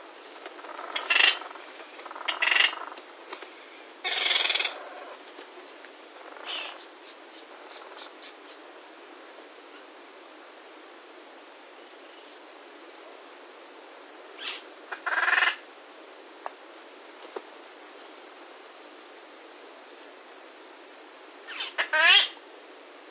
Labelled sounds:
Black Noddy (Anous minutus)
- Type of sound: call